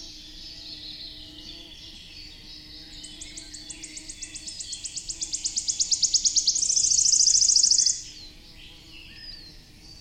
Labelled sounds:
Wood Warbler (Phylloscopus sibilatrix)
- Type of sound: song